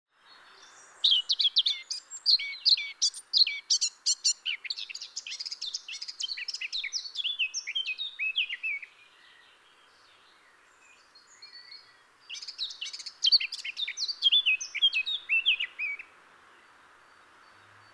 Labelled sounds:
Eurasian Blackcap (Sylvia atricapilla)
- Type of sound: song
- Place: Bonheiden, Antwerpen, Vlaanderen, Belgium
- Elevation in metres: 10
- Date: 2019-03-24 00:00
- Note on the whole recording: A long recording of a male which just arrived on the breeding grounds